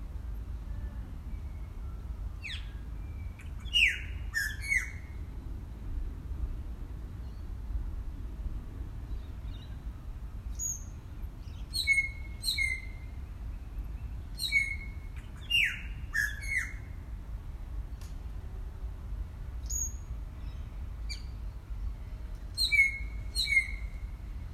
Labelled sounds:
Australasian Figbird (Sphecotheres vieilloti)
- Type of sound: call